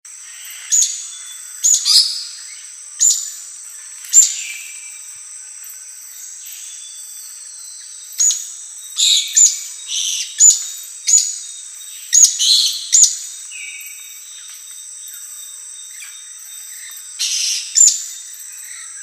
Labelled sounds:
Salvadori's Fig Parrot (Psittaculirostris salvadorii)
- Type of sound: call
- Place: Nimbokrang, Indonesia
- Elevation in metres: 40
- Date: 2009-07-31